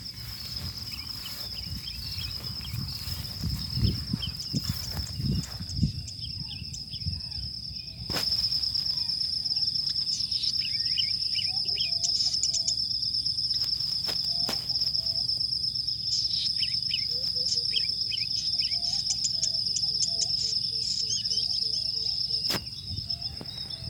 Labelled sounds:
Golden-headed Cisticola (Cisticola exilis)
- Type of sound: song
- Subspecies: alexandrae
- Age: adult
- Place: Muirhead, City of Darwin, Northern Territory, Australia
- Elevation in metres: 20
- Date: 2021-11-30 07:10